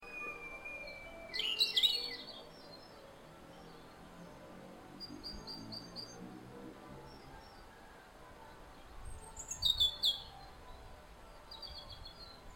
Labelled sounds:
Red Kite (Milvus milvus)
- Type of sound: call
- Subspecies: milvus
- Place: Oxford, Oxfordshire, England, United Kingdom
- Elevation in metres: 60
- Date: 2018-04-01 11:30
- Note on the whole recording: A bird perching in a tree and calling 5 times. The calling went on for some time and seemed to be part of a breeding related display by a pair of kites. It included the two birds swooping each other when in flight together and sometimes carrying sticks